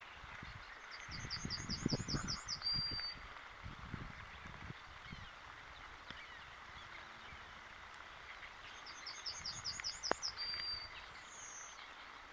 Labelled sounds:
Yellowhammer (Emberiza citrinella)
- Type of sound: song
- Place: Poretskiy rayon, Chuvashia, Russian Federation
- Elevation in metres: 80
- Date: 2013-06-08 20:00